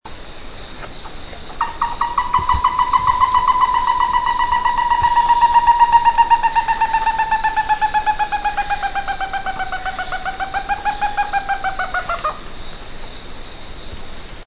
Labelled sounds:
Stresemann's Bristlefront (Merulaxis stresemanni)
- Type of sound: song
- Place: Balbina forest, Bandeira, MG, Brazil
- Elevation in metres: 750
- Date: 2010-06-22 09:27
- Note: Song of a male